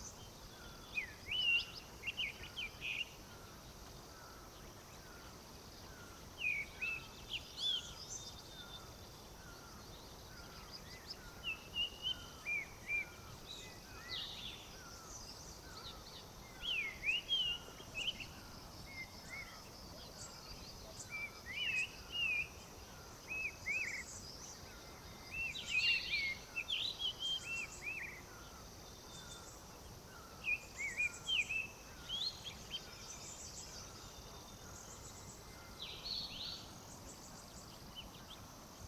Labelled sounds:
Grey-winged Blackbird (Turdus boulboul)
- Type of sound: song